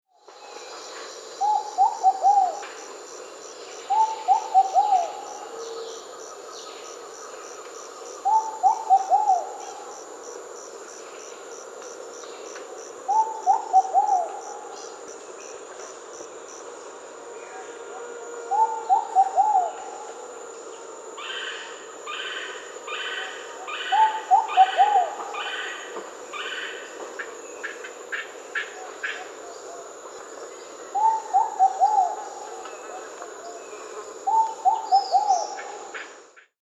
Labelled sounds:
Short-billed Pigeon (Patagioenas nigrirostris)
- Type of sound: song
- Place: Esquinas lodge, Piedras Blancas NP, Puntarenas, Costa Rica
- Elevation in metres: 100
- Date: 2010-03-20 10:15
- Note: (Background: Golden-naped Woodpecker, Ruddy-tailed Flycatcher, Rufous Piha)